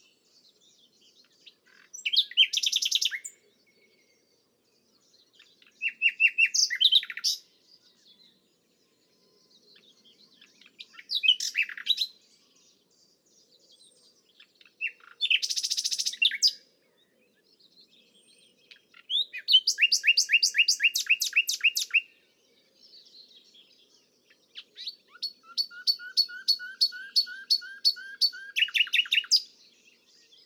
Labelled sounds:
Common Nightingale (Luscinia megarhynchos)
- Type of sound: song